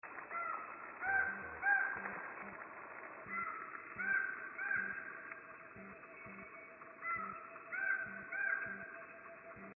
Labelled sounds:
Lined Forest Falcon (Micrastur gilvicollis)
- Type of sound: song
- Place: Ome Ecological Station, Purite River, Amazonas dep. 70 Km N of Leticia, Colombia
- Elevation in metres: 110
- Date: 2009-07-01